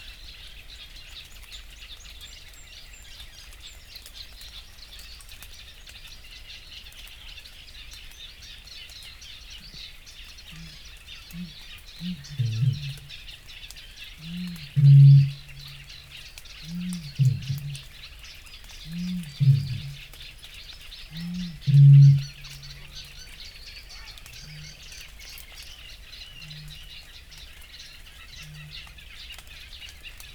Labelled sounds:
Eurasian Bittern (Botaurus stellaris)
- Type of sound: song